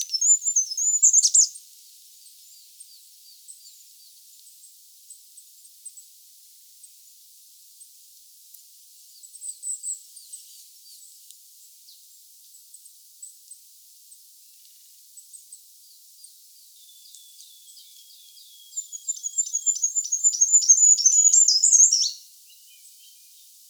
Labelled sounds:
Goldcrest (Regulus regulus)
- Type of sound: call, song
- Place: Pierre-Percée, Meurthe-et-Moselle, Grand Est, France
- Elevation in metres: 500
- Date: 2017-02-11 10:00